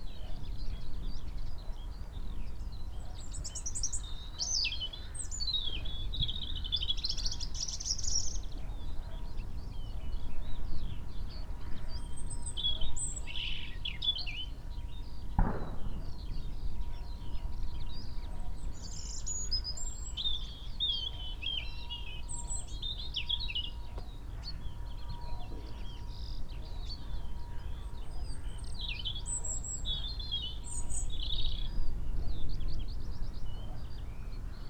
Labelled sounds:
European Robin (Erithacus rubecula)
- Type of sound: song